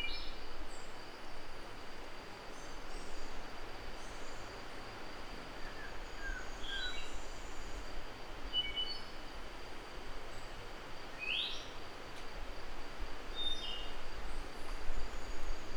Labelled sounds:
Collared Trogon (Trogon collaris)
- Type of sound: song